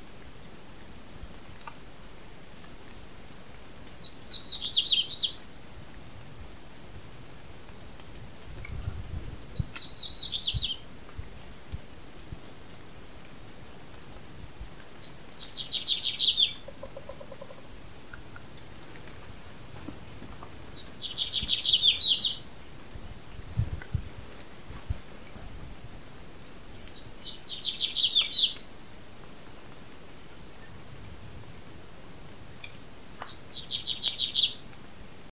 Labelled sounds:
Yellow-bellied Seedeater (Sporophila nigricollis)
- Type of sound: song
- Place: Santa Rita do Novo Destino, Goiás, Chácara Jayrson, Brazil
- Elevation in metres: 500
- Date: 2021-01-31 6:09